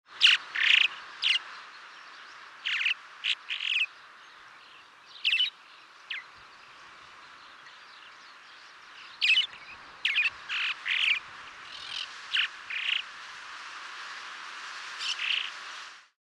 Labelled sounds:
Southern Martin (Progne elegans)
- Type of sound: call
- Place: Miramar west side, Córdoba, Argentina
- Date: 2013-10-28 08:00